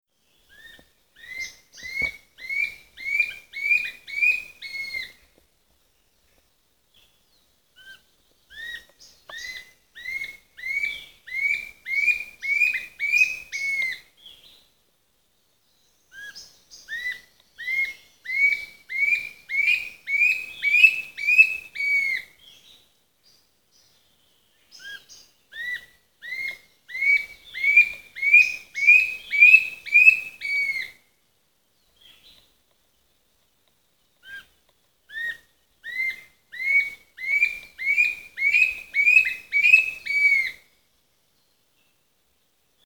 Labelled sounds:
Grey-hooded Attila (Attila rufus)
- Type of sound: song
- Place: Poções, Bahia, Brazil
- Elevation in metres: 1000
- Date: 2016-10-22 08:00